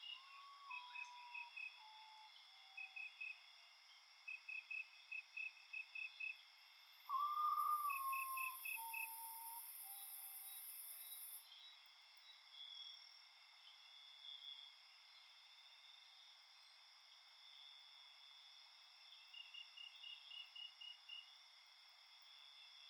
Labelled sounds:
Common Potoo (Nyctibius griseus)
- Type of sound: song